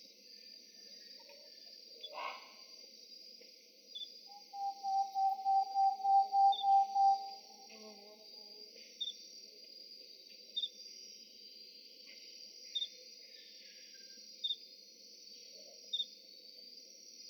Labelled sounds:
Thrush-like Antpitta (Myrmothera campanisona)
- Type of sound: song